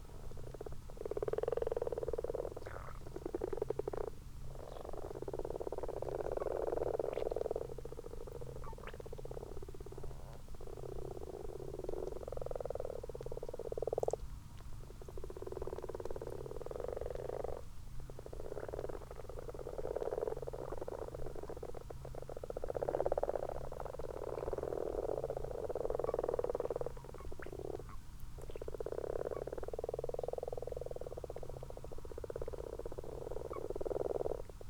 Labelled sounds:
Common Frog (Rana temporaria)
- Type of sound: advertisement call